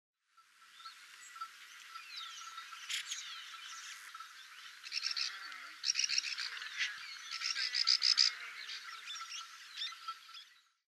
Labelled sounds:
White-tailed Swallow (Hirundo megaensis)
- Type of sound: flight call
- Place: South of Yabello, Ethiopia
- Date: 2015-12-15 12:00
- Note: Calls and interaction calls in flight